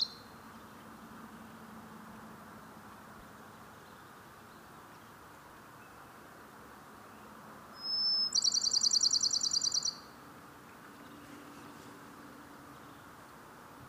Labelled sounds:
Bachman's Sparrow (Peucaea aestivalis)
- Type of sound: song